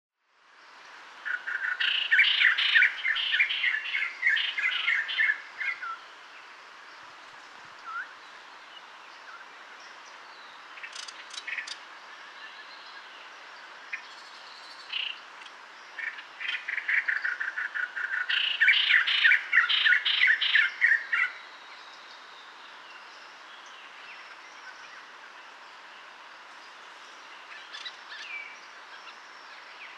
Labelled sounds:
Placid Greenbul (Phyllastrephus placidus)